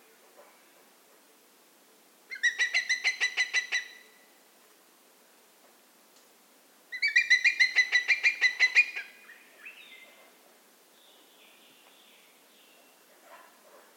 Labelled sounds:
Crowned Eagle (Stephanoaetus coronatus)
- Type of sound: call